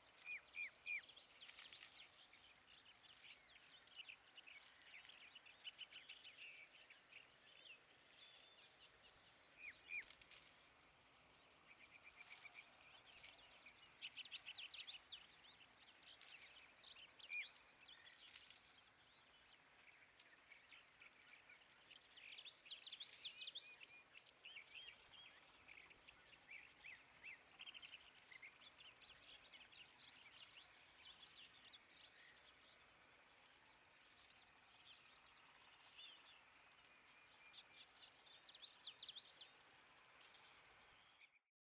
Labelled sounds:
California Towhee (Melozone crissalis)